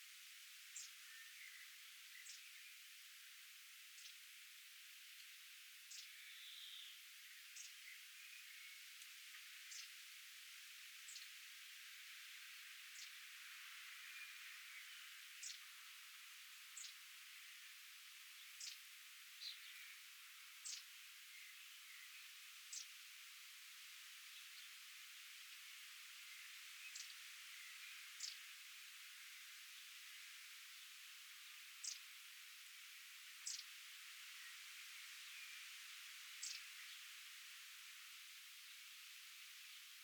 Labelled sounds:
Long-tailed Tit (Aegithalos caudatus)
- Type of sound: call